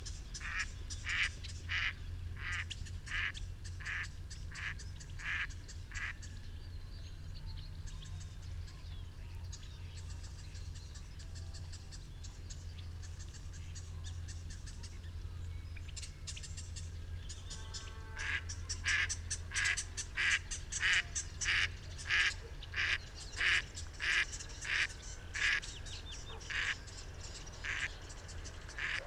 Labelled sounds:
Mexican Duck (Anas diazi)
- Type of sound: flight call
- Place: Ciénegas del Lerma, México, Mexico
- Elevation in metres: 2600
- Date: 2017-08-31 18:30